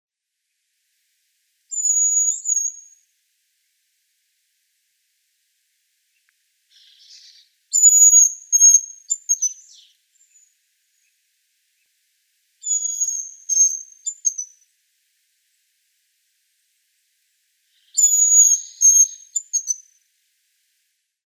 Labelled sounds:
Hazel Grouse (Tetrastes bonasia)
- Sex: male
- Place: Gmina Sejny, sejneński, podlaskie, Poland
- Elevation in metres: 130
- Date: 2018-02-10 13:00